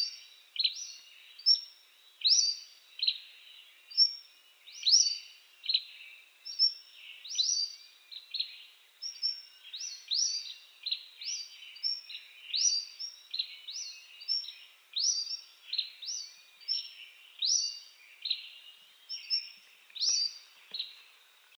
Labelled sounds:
Cordilleran Flycatcher (Empidonax occidentalis)
- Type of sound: dawn song